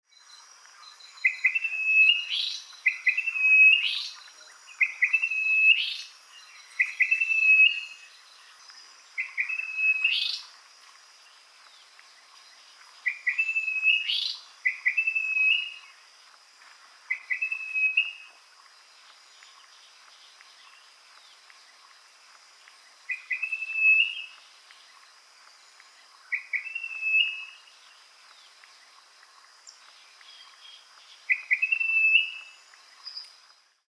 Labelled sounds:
Bocage's Bushshrike (Chlorophoneus bocagei)
- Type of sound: call, song
- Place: Buhoma, Bwindi Impenetrable Forest, Uganda
- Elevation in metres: 1500
- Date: 2015-03-01 16:55